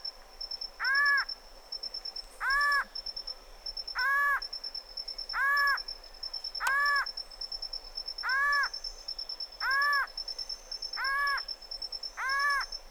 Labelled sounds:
Variable Antshrike (Thamnophilus caerulescens)
- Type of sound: call